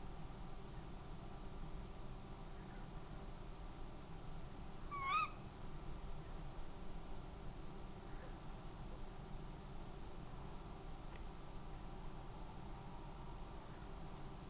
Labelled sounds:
Tawny Owl (Strix aluco)